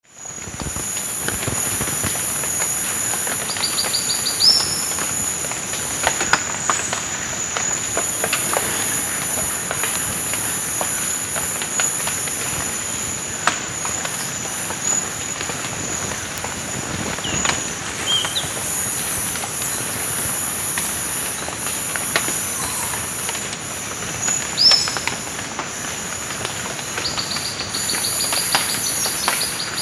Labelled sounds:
Northern Tufted Flycatcher (Mitrephanes phaeocercus)
- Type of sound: song
- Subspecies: berlepschi
- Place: Esmeraldas: right bank Rio Santiago, above Estero Pote 7 km E Playa de Oro, Ecuador
- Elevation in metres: 330
- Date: 1999-10-21 09:00